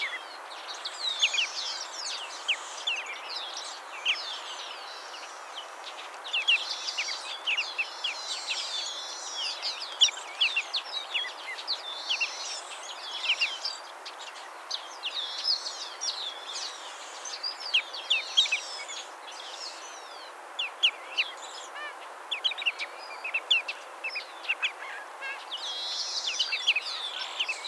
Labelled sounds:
Lesser Yellowlegs (Tringa flavipes)